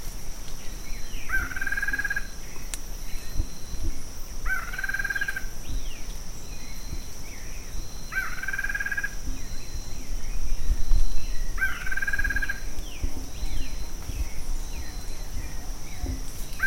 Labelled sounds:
Black-crowned Antshrike (Thamnophilus atrinucha)
- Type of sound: alarm call